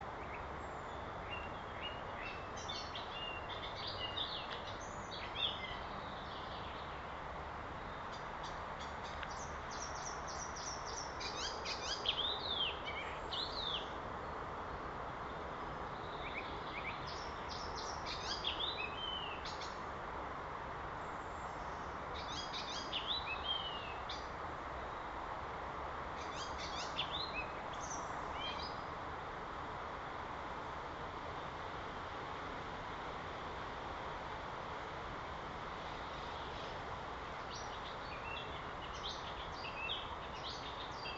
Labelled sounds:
Icterine Warbler (Hippolais icterina)
- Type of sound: song
- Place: Cheboksary, gorod Cheboksary, Chuvashia, Russian Federation
- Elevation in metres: 170
- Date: 2013-06-24 11:30